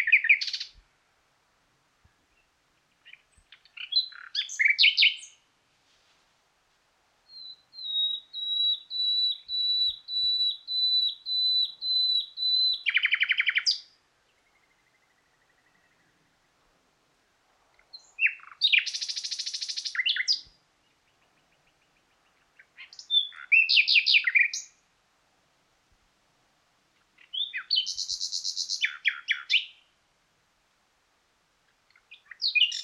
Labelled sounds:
Common Nightingale (Luscinia megarhynchos)
- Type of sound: song